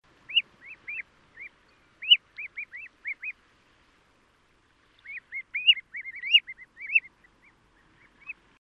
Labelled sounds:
Common Ringed Plover (Charadrius hiaticula)
- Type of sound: flight call
- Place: Gmina Stegna, Nowy Dwór Gdański County, Pomeranian Voivodeship, Poland
- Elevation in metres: 0
- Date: 2015-09-20 15:00